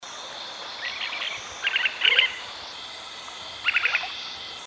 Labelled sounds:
Pied Plover (Hoploxypterus cayanus)
- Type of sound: call
- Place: Igarapé Chandless-chá, Parque Estadual Chandless, Manuel Urbano, Acre, Brazil
- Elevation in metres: 220
- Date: 2008-02-20 18:42
- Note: DCB 606-7b